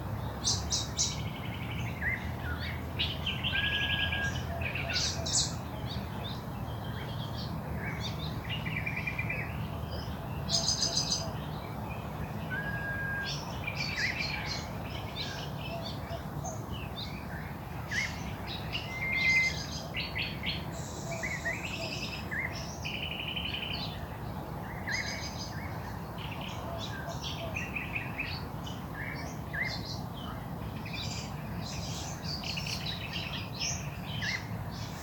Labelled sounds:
Mangrove Robin (Peneothello pulverulenta)
- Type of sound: song